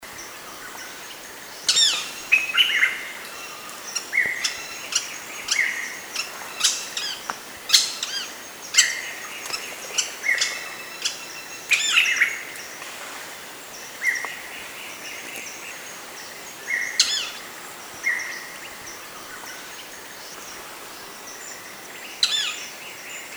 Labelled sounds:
Heart-spotted Woodpecker (Hemicircus canente)
- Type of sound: call
- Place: Cát Tiên National Park, Vietnam
- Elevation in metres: 130
- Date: 2018-03-21 07:15
- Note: Two birds high up in bare branches, above Dac Lua Road